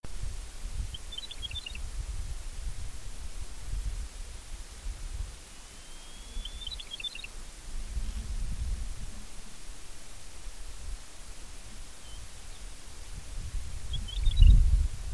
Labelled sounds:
Large-billed Lark (Galerida magnirostris)
- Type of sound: call
- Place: Aberdeen Plain, Western District, Eastern Cape, South Africa
- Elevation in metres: 480
- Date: 2015-09-26 12:00
- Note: Bird seen and heard calling on a plain on a Karoo farm